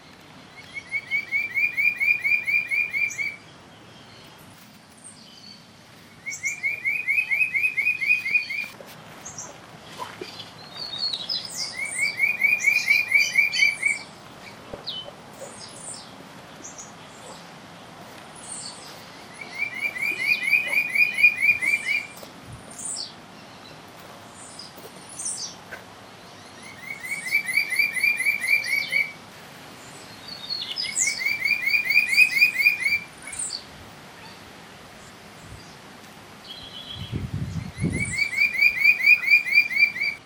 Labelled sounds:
Red-billed Scythebill (Campylorhamphus trochilirostris)
- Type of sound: song
- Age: adult
- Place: Setor Samambaia, mata seca, perto da UFG-Agronomia, Goiânia-Goiás, Brazil
- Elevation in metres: 750
- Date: 2020-01-06 9:40